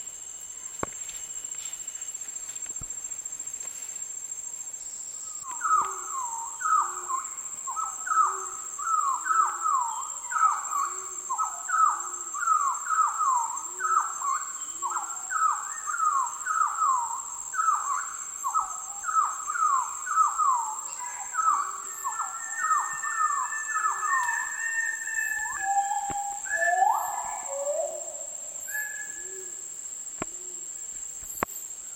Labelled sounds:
Trumpet Manucode (Phonygammus keraudrenii)
- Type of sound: song
- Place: Boys Town Road, Kiunga, Western Province, Papua New Guinea
- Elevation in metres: 50
- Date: 2019-09-08 10:30
- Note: Calls from single individual. Call from unseen Magnificent Riflebird toward end of recording have been submitted separately as XC502276